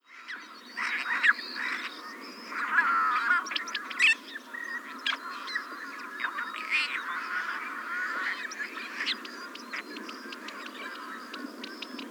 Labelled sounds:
Tricolored Blackbird (Agelaius tricolor)
- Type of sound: call, song
- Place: Maricopa, Kern County, California, United States
- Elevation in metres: 850
- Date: 2016-04-02 15:42
- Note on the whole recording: small flock of 50 to 75 birds in tree near derelict gas station